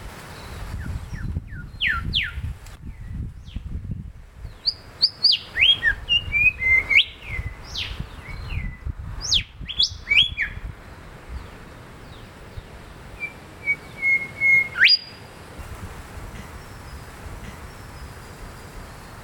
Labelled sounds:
Australian Golden Whistler (Pachycephala pectoralis)